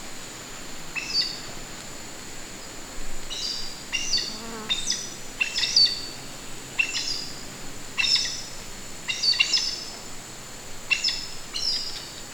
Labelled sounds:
Chestnut-eared Aracari (Pteroglossus castanotis)